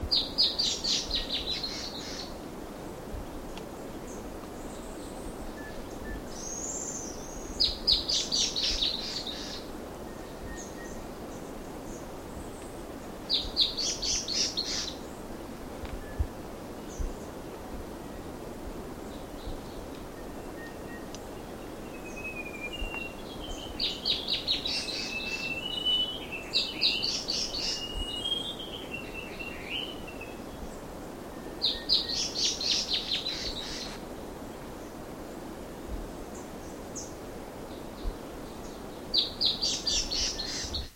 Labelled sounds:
Streak-headed Antbird (Drymophila striaticeps)
- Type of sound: song
- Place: Ricaurte, RN La Planada, Narino, Colombia
- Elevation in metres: 2000
- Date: 2004-08-11 9:30